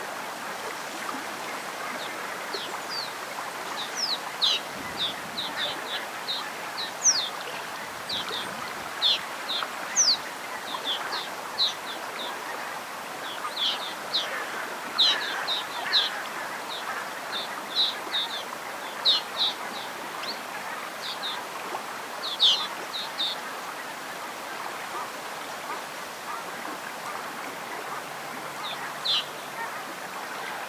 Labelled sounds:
Common Reed Bunting (Emberiza schoeniclus)
- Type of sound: call